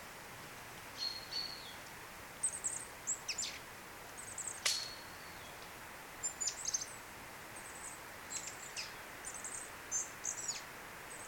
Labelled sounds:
Goldcrest (Regulus regulus)